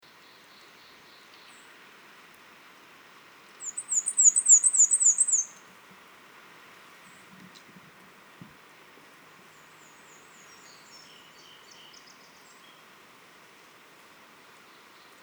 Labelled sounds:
Black-and-white Warbler (Mniotilta varia)
- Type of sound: song
- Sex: male
- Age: adult
- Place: Lancy Brook Wetlands Brookline / Mason, Hillsborough County, New Hampshire, United States
- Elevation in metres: 110
- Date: 2020-05-04 08:30